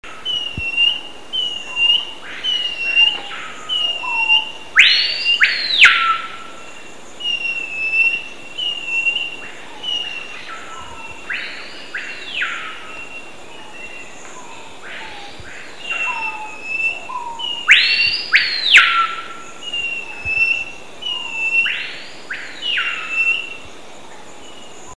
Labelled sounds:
Cinereous Mourner (Laniocera hypopyrra)
- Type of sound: call
- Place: Clandestine Chacra I, Cord. Vaquero, San Martin, Peru
- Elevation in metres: 800
- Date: 2005-07-31